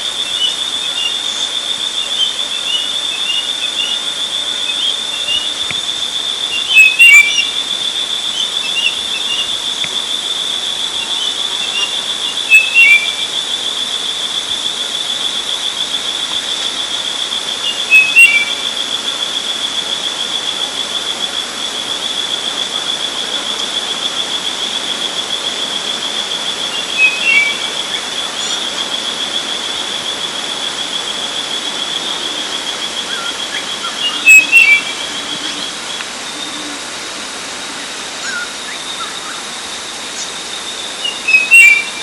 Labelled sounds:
White-starred Robin (Pogonocichla stellata)
- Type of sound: song